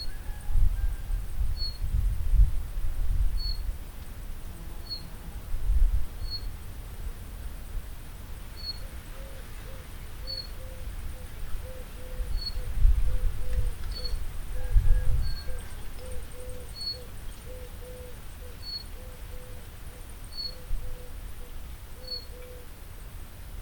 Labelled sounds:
Thrush Nightingale (Luscinia luscinia)
- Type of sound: call